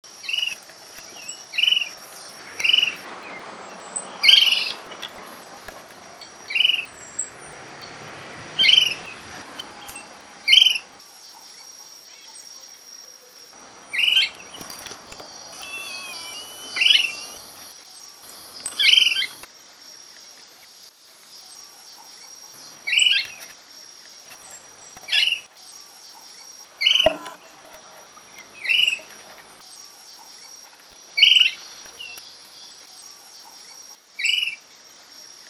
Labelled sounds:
Short-crested Flycatcher (Myiarchus ferox)
- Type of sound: song
- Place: Santa Rita do Novo Destino, Goiás, Chácara Jayrson, Brazil
- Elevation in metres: 500
- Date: 2018-11-15 8:22